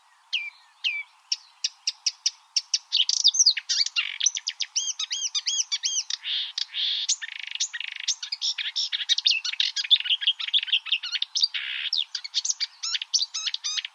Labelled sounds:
Marsh Warbler (Acrocephalus palustris)
- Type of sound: song